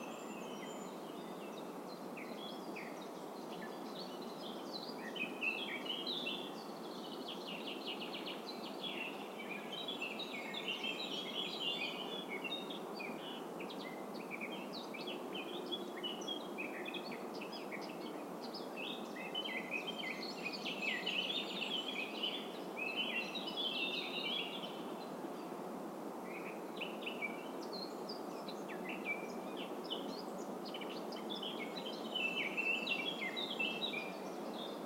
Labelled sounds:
Eurasian Blackcap (Sylvia atricapilla)
- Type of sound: song